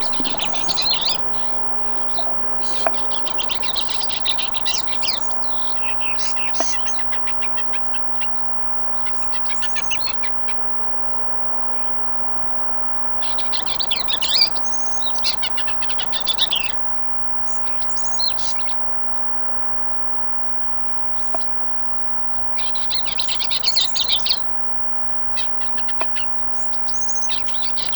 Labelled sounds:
Bell's Vireo (Vireo bellii)
- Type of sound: song
- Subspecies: pusillus
- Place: Hahamongna Park, Pasadena, Los Angeles County, California, United States
- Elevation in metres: 340
- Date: 2012-07-29
- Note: We saw the bird while I made the recording. Photographed. Highway noise is also audible. Western scrub-jay is also audible